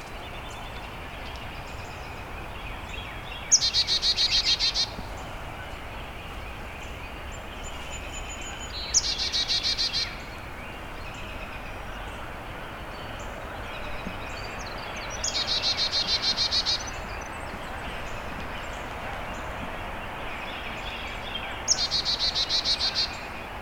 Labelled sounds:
Carolina Chickadee (Poecile carolinensis)